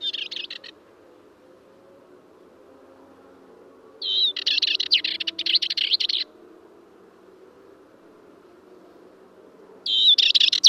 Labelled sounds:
Dartford Warbler (Curruca undata)
- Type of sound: song